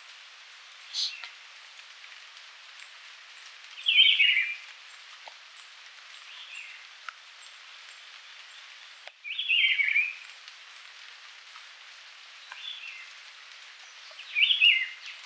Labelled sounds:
Rufous-browed Peppershrike (Cyclarhis gujanensis)
- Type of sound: song